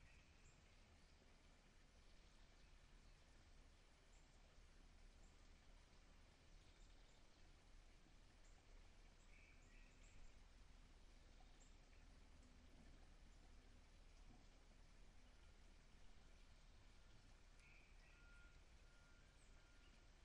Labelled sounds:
Brown Tinamou (Crypturellus obsoletus)
- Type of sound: song